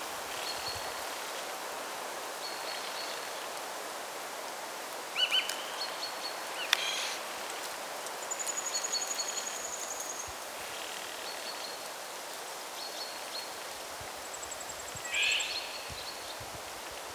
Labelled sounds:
Eurasian Golden Oriole (Oriolus oriolus)
- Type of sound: call